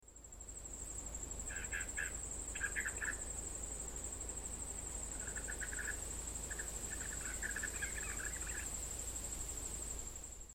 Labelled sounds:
Little Greenbul (Eurillas virens)
- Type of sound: song
- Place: Kutani, Dar es Salaam, Tanzania
- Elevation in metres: 5
- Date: 2010-02-07 10:40
- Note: Initially identified as Little Greenbul; only briefly seen in coastal thickets